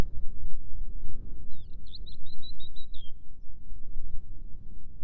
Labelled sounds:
Asian Desert Warbler (Curruca nana)
- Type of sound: song
- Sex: male
- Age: adult
- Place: Saikhan-Ovoo, Saixan-Ovoo, Dundgovi, Mongolia
- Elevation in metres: 1400
- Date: 2023-05-27 17:05